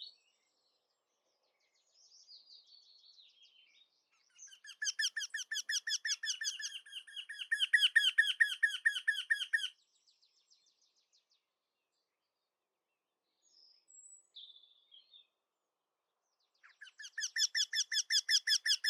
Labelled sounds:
Eurasian Wryneck (Jynx torquilla)